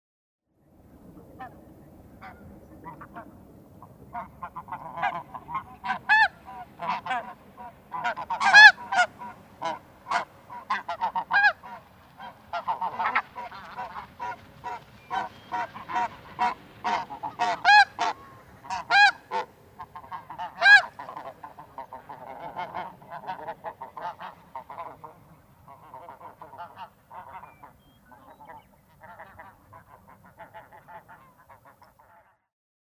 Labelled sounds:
Snow Goose (Anser caerulescens)
- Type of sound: flight call
- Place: Vendel Road, Salton Sea NWR, Brawley, Imperial County, California, United States
- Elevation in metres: -70
- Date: 2013-03-12 15:28
- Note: small flock flying over field